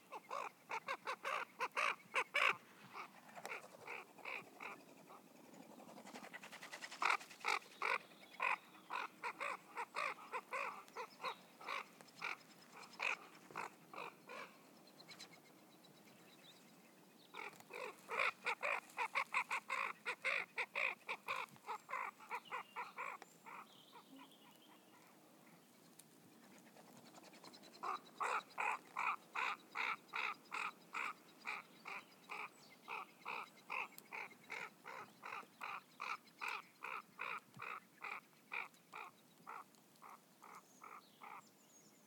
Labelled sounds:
Common Goldeneye (Bucephala clangula)
- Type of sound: flight call